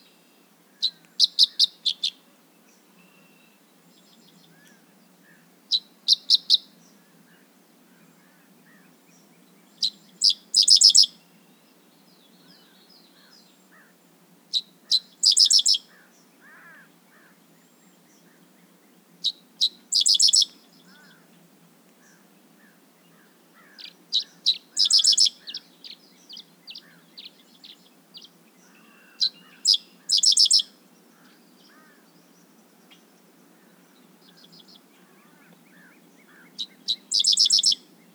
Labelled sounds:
Dickcissel (Spiza americana)
- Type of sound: song